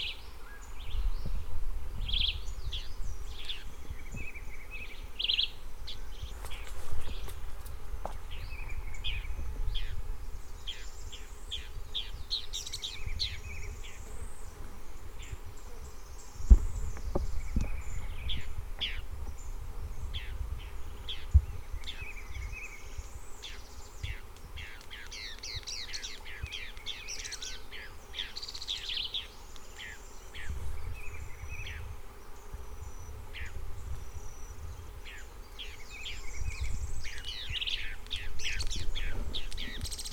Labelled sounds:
Three-striped Flycatcher (Conopias trivirgatus)
- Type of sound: song